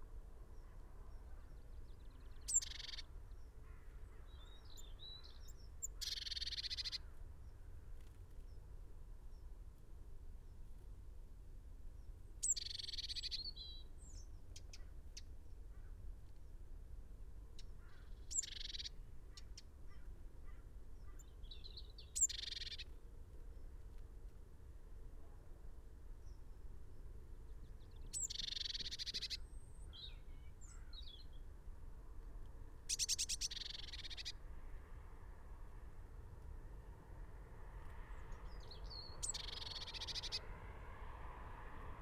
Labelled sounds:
Eurasian Blue Tit (Cyanistes caeruleus)
- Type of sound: call